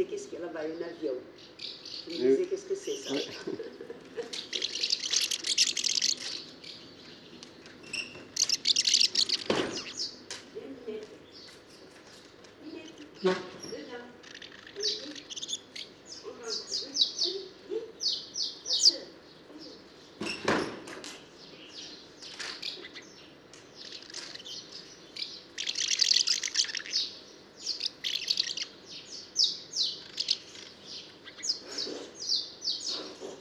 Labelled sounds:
Common House Martin (Delichon urbicum)